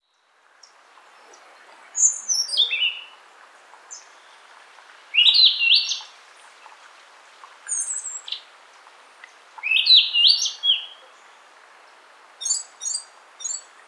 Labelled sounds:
Pale-eyed Thrush (Turdus leucops)
- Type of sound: song
- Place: Kosñipata (near Las Cruces), Provincia de Paucartambo, Cuzco, Peru
- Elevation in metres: 1800
- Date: 2021-09-21 15:30